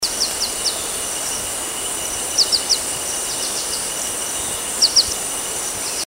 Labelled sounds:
Collared Sunbird (Hedydipna collaris)
- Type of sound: call
- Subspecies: subcollaris
- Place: Kakum National Park, Ghana
- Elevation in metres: 100
- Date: 2010-03-03